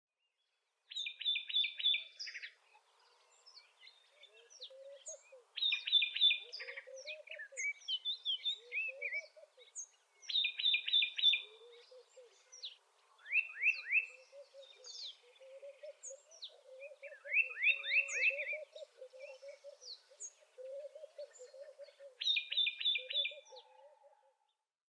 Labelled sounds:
Ashy Tit (Melaniparus cinerascens)
- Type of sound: call
- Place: City of Matlosana (near Hartbeesfontein), Southern DC, North West, South Africa
- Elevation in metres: 1500
- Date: 2022-04-06 06:30
- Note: Bird calling from well develop woody area in a ravine between two steep hills